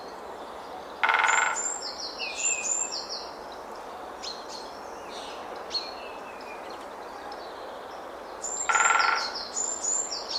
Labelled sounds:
Eurasian Blue Tit (Cyanistes caeruleus)
- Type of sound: song